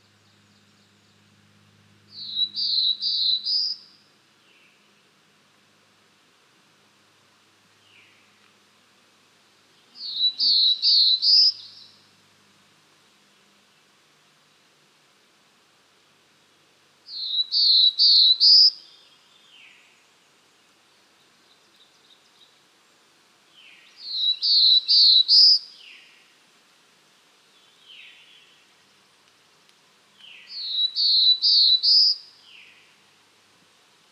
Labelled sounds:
Black-throated Blue Warbler (Setophaga caerulescens)
- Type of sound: song